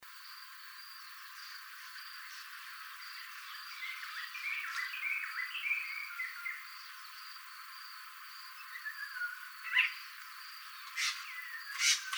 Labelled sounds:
Collared Palm Thrush (Cichladusa arquata)
- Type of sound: alarm call, song
- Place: Mahove Tent Camp, Gonarezhou National Park, Zimbabwe
- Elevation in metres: 180
- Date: 2016-06-28 06:30